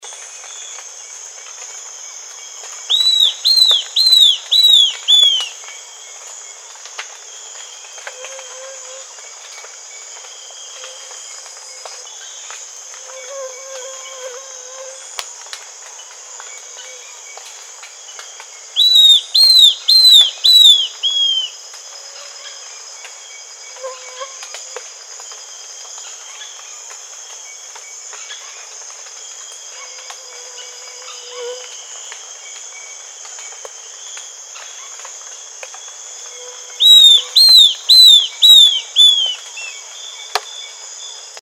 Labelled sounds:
Hairy-crested Antbird (Rhegmatorhina melanosticta)
- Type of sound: song
- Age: juvenile
- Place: Tapauá, Amazonas, Brazil
- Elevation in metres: 40
- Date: 2012-08-08 11:00